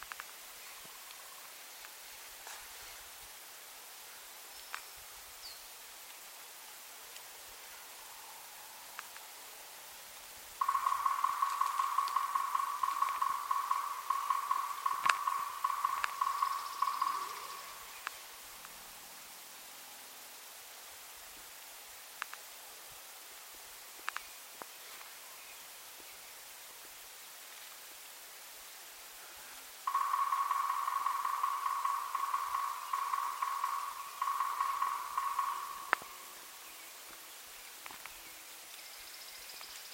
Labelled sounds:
Yellow-bellied Sapsucker (Sphyrapicus varius)
- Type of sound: drumming